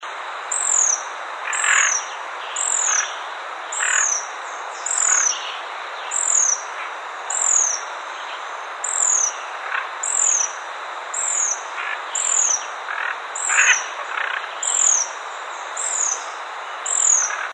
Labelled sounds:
Mountain Wren (Troglodytes solstitialis)
- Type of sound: call
- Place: Tariquia, Los Pinos, Tarija, Bolivia
- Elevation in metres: 1700
- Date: 2005-01-18 6:26